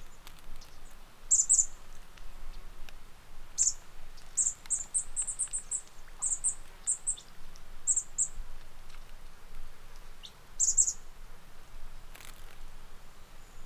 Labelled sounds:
Chestnut-backed Chickadee (Poecile rufescens)
- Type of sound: call